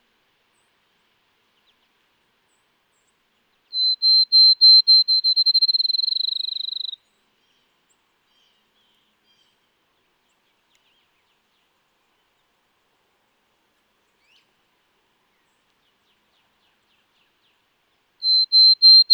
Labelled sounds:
Field Sparrow (Spizella pusilla)
- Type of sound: song